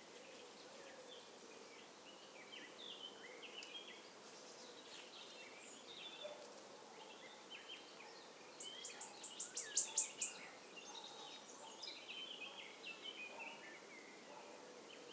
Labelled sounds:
Wood Warbler (Phylloscopus sibilatrix)
- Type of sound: song